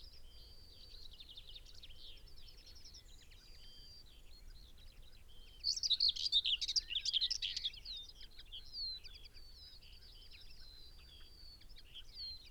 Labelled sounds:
Common Whitethroat (Curruca communis)
- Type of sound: song